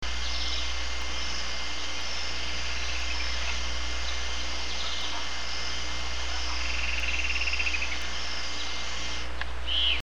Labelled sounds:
Black-capped Antwren (Herpsilochmus atricapillus)
- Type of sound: song
- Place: Refúgio Ecológico Charles Darwin, Igarassu, Pernambuco, Brazil
- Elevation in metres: 30
- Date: 2003-06-23 8:00